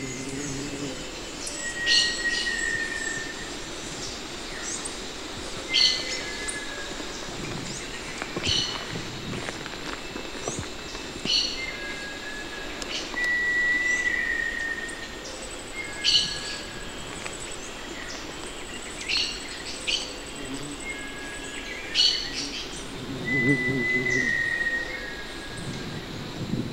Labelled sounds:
Little Tinamou (Crypturellus soui)
- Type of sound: song
- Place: Rio Grande area, Bolivar, Venezuela
- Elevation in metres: 100
- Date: 2003-08-07 09:15
- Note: ID certainty 100%. (Archiv. tape 177 side A track 19 seq. A)